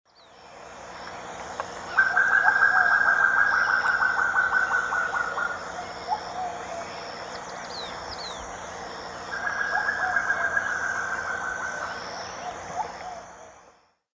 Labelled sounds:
Striated Antthrush (Chamaeza nobilis)
- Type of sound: alarm call
- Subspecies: rubida
- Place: Sucumbíos: 'La Selva Jungle Lodge', n bank Río Napo, Ecuador
- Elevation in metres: 220